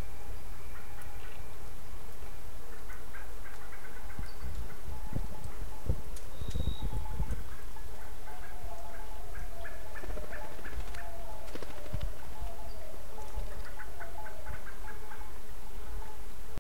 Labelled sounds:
American Robin (Turdus migratorius)
- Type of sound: call